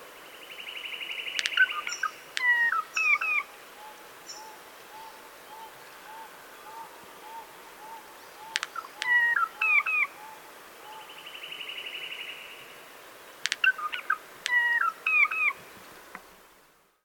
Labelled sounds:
Regent Honeyeater (Anthochaera phrygia)